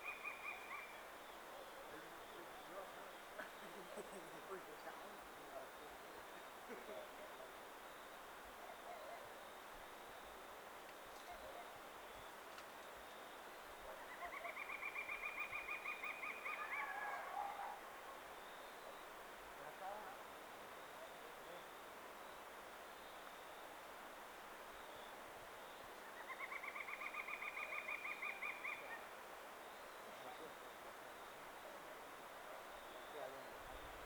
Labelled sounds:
Koepcke's Screech Owl (Megascops koepckeae)
- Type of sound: song